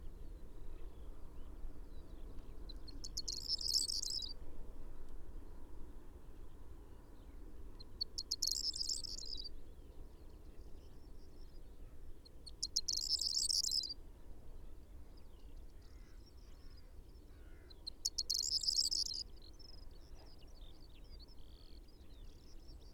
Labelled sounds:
Corn Bunting (Emberiza calandra)
- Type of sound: song
- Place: Ryedale District, (near West Lutton), North Yorkshire, England, United Kingdom
- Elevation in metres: 100
- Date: 2019-04-15 06:41